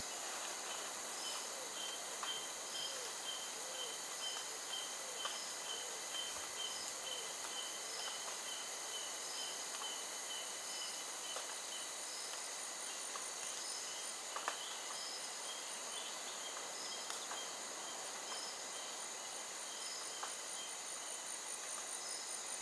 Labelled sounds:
Pacific Kingfisher (Todiramphus sacer)
- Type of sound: call
- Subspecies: erromangae
- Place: Ipota forest, Vanuatu
- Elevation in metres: 60
- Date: 2020-12-28 12:53